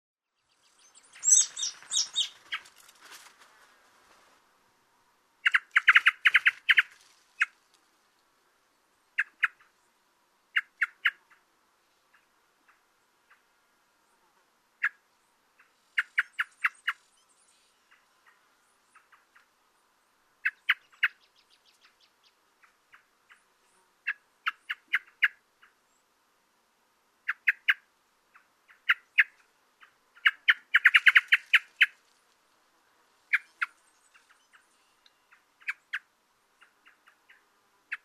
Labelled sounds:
Great Thrush (Turdus fuscater)
- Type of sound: call
- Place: Páramo de Sabana Rubia, Perija, Cesar, Colombia
- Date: 2021-11-10 06:30